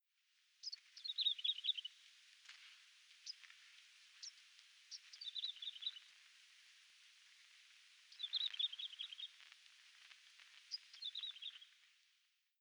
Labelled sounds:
Streaked Scrub Warbler (Scotocerca inquieta)
- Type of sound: song
- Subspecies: buryi
- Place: Oman, Dhofar
- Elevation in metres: 850
- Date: 2019-02-26 12:31